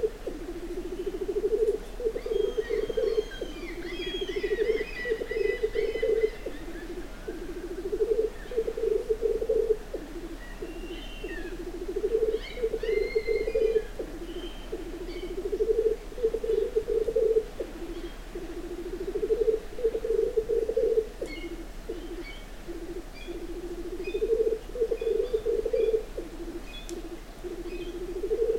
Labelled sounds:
Black Grouse (Lyrurus tetrix)